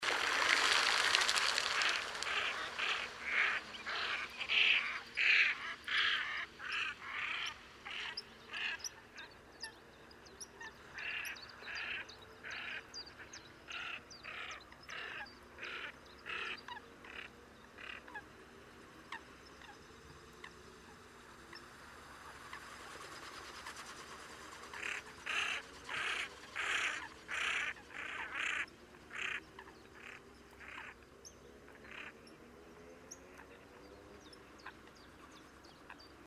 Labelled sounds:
Common Pochard (Aythya ferina)
- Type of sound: flight call
- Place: Torres de Segre, Segrià, Catalunya, Spain
- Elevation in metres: 120
- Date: 2024-02-18 12:00